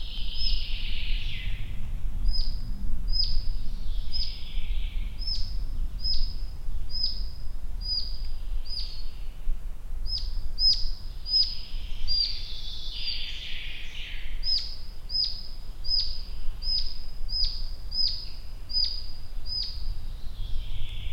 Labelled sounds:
Collared Flycatcher (Ficedula albicollis)